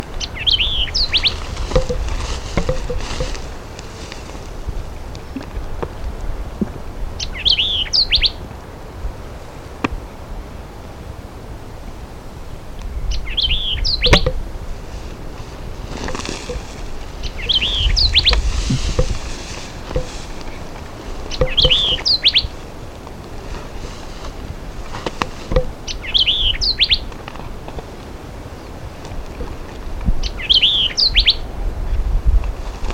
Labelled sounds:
White-eyed Vireo (Vireo griseus)
- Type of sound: song
- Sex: male
- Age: adult
- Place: Brownsville, Cameron County, Texas, United States
- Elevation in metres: 10
- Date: 1999-04-11 10:30